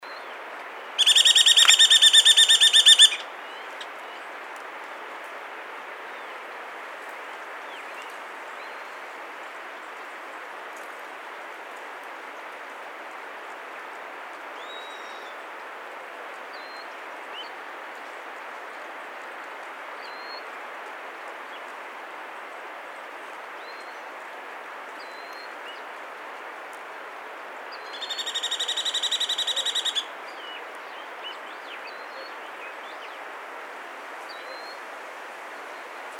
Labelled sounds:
Black-necked Woodpecker (Colaptes atricollis)
- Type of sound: call, song
- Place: Huarochirí, Lima, Peru
- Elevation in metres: 1300
- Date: 2015-07-16 07:30
- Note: Response to playback from a pair (female on mic) perched about 4-6m up in eucalypts at roadside overlooking agricultural river valley